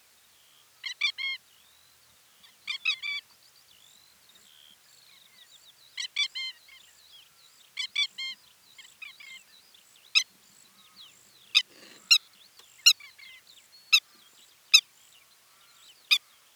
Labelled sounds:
Banded Lapwing (Vanellus tricolor)
- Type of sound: call